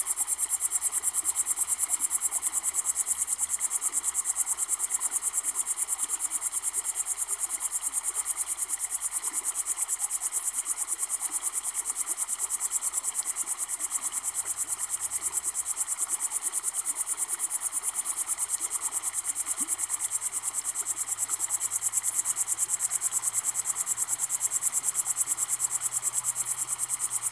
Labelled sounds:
Upland Green Bush-cricket (Tettigonia cantans)
- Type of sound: calling song